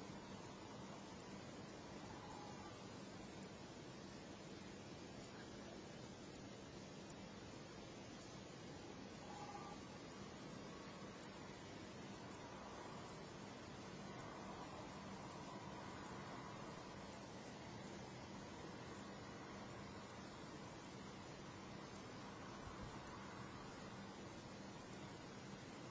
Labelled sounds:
Common Crane (Grus grus)
- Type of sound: nocturnal flight call